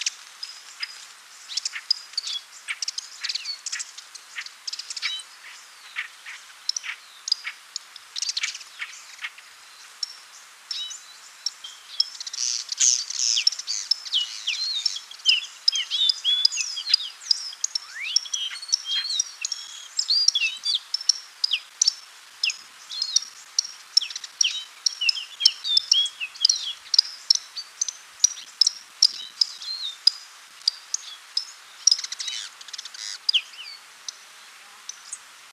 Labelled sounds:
Streak-fronted Thornbird (Phacellodomus striaticeps)
- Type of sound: call